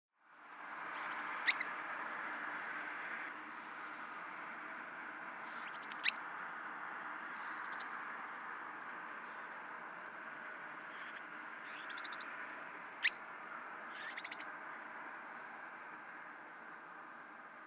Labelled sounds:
Henderson's Ground Jay (Podoces hendersoni)
- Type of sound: call
- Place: Semi-desert west of Golmud, Qinghai, China
- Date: 2019-07-18 07:30